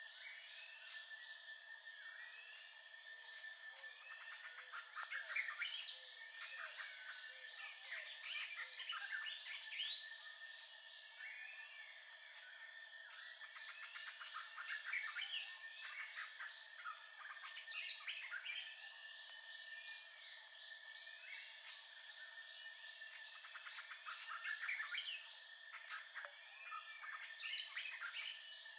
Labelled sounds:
Little Greenbul (Eurillas virens)
- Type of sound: song
- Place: Mainaro, Kibale National Park, Kamwenge, Western Region, Uganda
- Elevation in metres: 1200
- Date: 2013-03-19 07:00
- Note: Same individual as XC136293